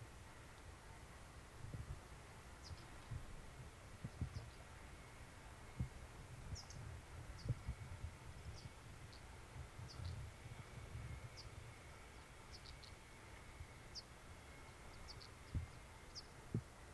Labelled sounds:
Güldenstädt's Redstart (Phoenicurus erythrogastrus)
- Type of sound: call